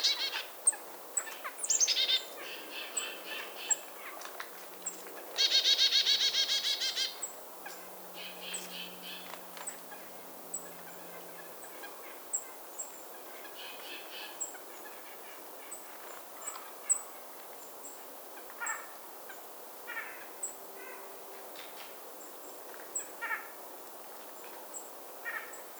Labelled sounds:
Carolina Chickadee (Poecile carolinensis)
- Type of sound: call
- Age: adult
- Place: Stony Man Overlook, SNP, Page County, Virginia, United States
- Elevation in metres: 950
- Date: 2024-02-06 10:03